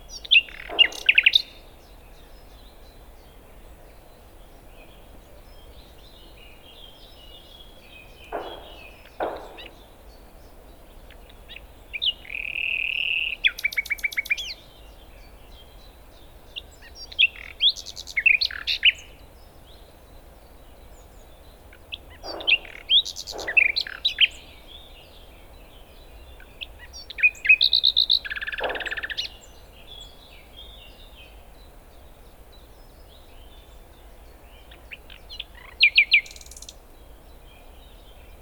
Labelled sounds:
Common Nightingale (Luscinia megarhynchos)
- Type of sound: song